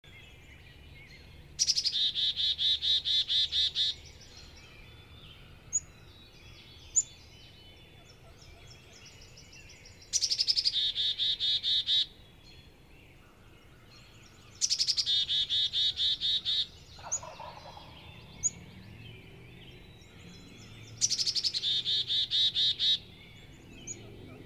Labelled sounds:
Black-capped Chickadee (Poecile atricapillus)
- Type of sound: call
- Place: River Park Drive, Grayling, Crawford County, Michigan, United States
- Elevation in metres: 360
- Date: 2017-06-06 06:30